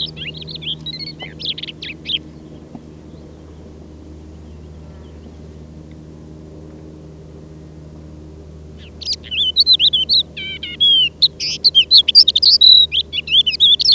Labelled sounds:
Thekla's Lark (Galerida theklae)